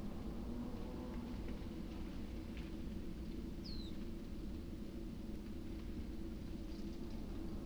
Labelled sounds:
Common Reed Bunting (Emberiza schoeniclus)
- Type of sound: nocturnal flight call
- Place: LIGNIERES Eglise (near Marche-en-Famenne), Luxembourg, Région Wallonne, Belgium
- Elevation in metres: 340
- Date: 2022-10-18 04:30